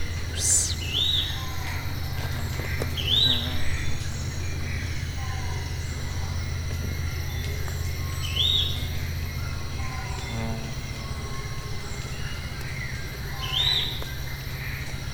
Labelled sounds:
Bar-bellied Woodcreeper (Hylexetastes stresemanni)
- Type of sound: agitated call
- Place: CICRA, Madre de Dios, Peru
- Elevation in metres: 350
- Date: 2006-08-22 06:00
- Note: Harsh upswept single notes in response to playback; bird not seen giving these notes, but was coming from same area as song after playback, and they sound similar to agitated calls in some other large woodcreepers. track T1022. Certainty: 95%. Habitat: Terra Firme. Weather: Clear. Perch height: 15m. Distance to observer: 20m. Sex of main vocalizer: ?. Number vocalizing: 1